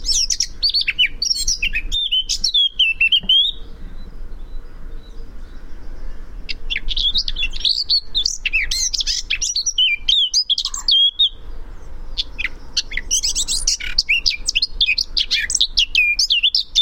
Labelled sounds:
Eurasian Blackcap (Sylvia atricapilla)
- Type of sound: mimicry/imitation, song
- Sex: male
- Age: adult
- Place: Bazoncourt, Moselle, Grand Est, France
- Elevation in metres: 220
- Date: 2020-04-12 10:30